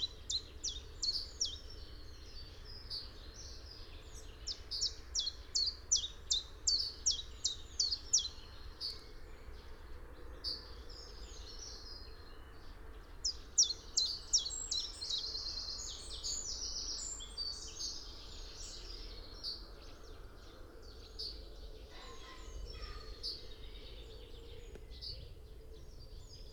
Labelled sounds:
Common Chiffchaff (Phylloscopus collybita)
- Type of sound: song